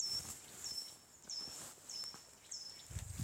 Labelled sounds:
Short-toed Treecreeper (Certhia brachydactyla)
- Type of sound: call
- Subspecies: brachydactyla
- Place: Płaza Dolna II. (near Płaza), Powiat chrzanowski, Małopolskie, Poland
- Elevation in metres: 340
- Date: 2022-11-13 12:40
- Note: Habitat: mixed forest